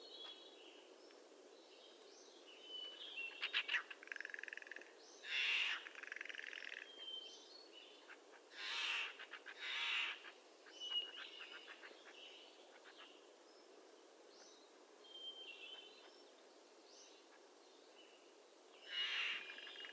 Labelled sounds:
Steller's Jay (Cyanocitta stelleri)
- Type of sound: call